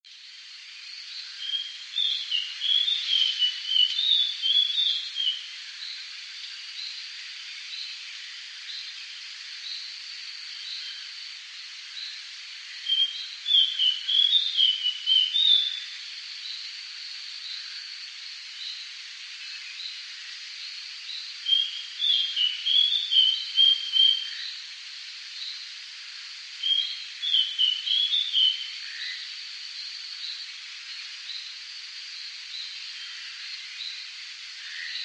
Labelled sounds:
Iringa Akalat (Sheppardia lowei)
- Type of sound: song
- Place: Ndundulu, Udzungwa Mts, Iringa Region, Tanzania
- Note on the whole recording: Repeated twice, low and high pass filtering used to remove background noise as the record is a bit weak